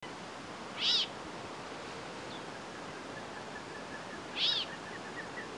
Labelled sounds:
Mourning Sierra Finch (Rhopospina fruticeti)
- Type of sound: call
- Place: Huacarpay surrounding area - Cusco, Peru
- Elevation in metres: 3130
- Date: 2007-01-12 08:30